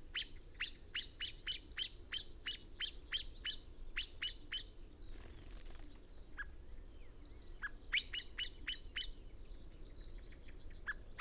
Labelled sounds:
Common Blackbird (Turdus merula)